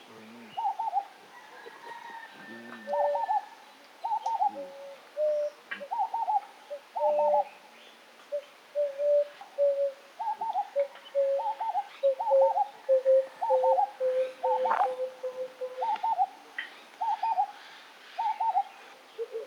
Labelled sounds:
Blue-spotted Wood Dove (Turtur afer)
- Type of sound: song